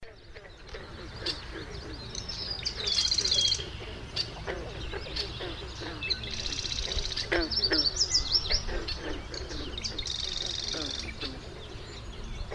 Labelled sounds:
Marsh Wren (Cistothorus palustris)
- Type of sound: song
- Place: Bolton, Worcester, Massachusetts, United States
- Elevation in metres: 170
- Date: 2013-06-28 04:30
- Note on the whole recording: Different Marsh Wren than my other recording of one